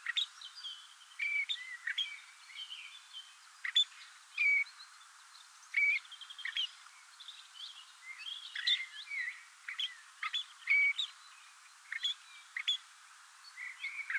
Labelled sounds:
Great Grey Shrike (Lanius excubitor)